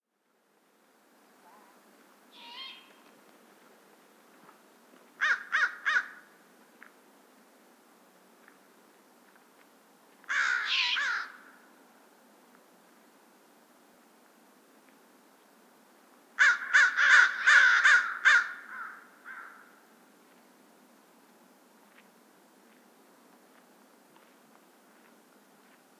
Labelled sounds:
Great Horned Owl (Bubo virginianus)
- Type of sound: begging call, call
- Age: juvenile
- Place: Cambria, San Luis Obispo County, California, United States
- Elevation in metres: 70
- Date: 2020-09-20 17:55
- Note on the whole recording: Bird seen about 30 to 40 feet up on the lowest branch of a pine tree, out in the open, about 50 feet away. It was being mobbed by a "murder" of crows. As I understand it, the juveniles give this shriek as a begging call starting in the nest and continuing for months as fledglings. (Peterson Bird Sounds). There were two other juveniles calling back and forth with this one. (iXY Röde cardioid stereo mic, iphone 5s, Röde Rec app)